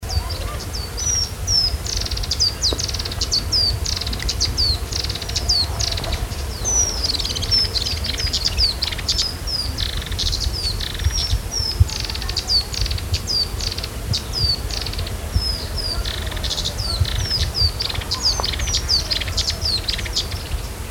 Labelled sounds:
Red-tailed Comet (Sappho sparganurus)
- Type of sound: song
- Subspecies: sapho
- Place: Tucumán: Quilmes road, Argentina
- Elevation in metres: 1770
- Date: 2007-04-25 12:00
- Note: Arid scrub with cacti and Prosopis trees on sandy soil